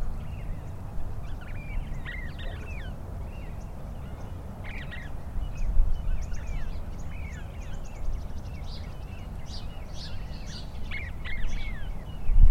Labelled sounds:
Grey Hypocolius (Hypocolius ampelinus)
- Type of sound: call